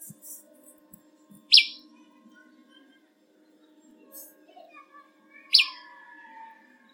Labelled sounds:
Common Tailorbird (Orthotomus sutorius)
- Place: Dankuni, Hooghly, West Bengal, India
- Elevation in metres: 10
- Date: 2020-02-16 07:30